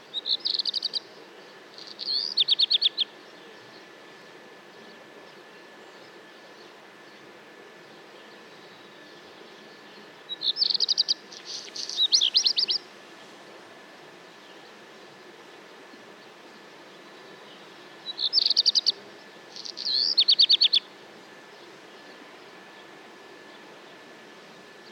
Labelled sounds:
Common Redstart (Phoenicurus phoenicurus)
- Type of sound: song